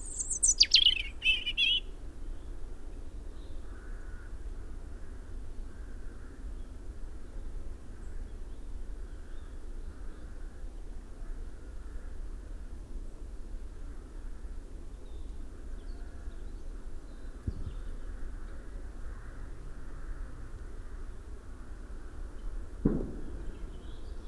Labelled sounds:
European Robin (Erithacus rubecula)
- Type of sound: song